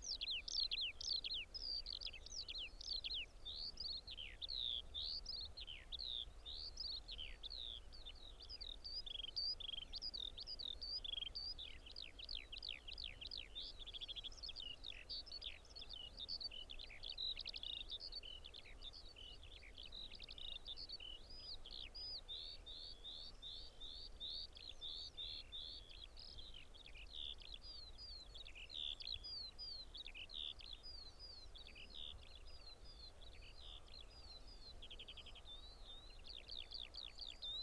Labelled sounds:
Eurasian Skylark (Alauda arvensis)
- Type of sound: song